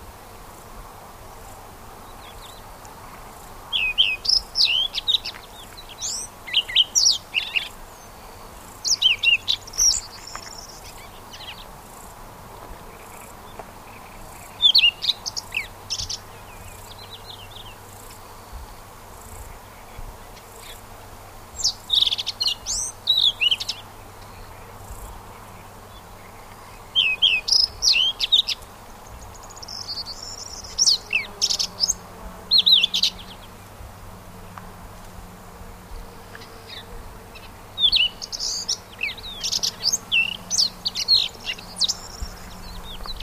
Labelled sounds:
Rufous-tailed Scrub Robin (Cercotrichas galactotes)
- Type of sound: song